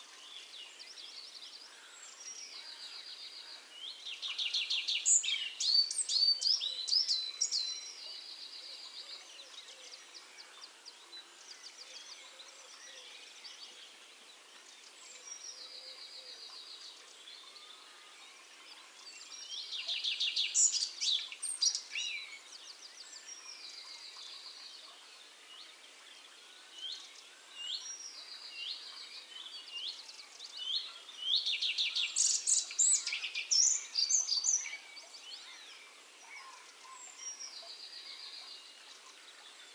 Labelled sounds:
Common Redstart (Phoenicurus phoenicurus)
- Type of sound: song